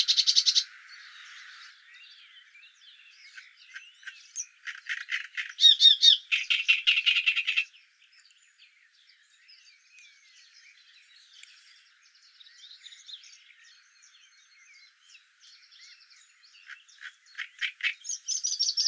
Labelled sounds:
Great Reed Warbler (Acrocephalus arundinaceus)
- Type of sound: song